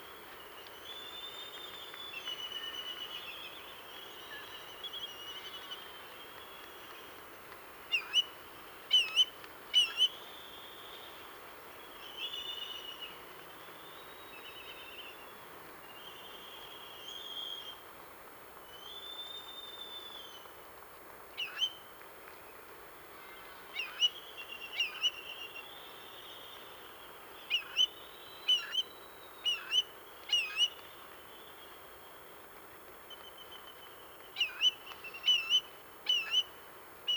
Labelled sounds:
Bristle-thighed Curlew (Numenius tahitiensis)
- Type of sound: call